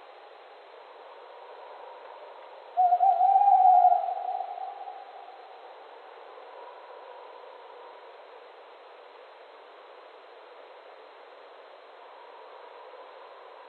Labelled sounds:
Tawny Owl (Strix aluco)
- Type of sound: song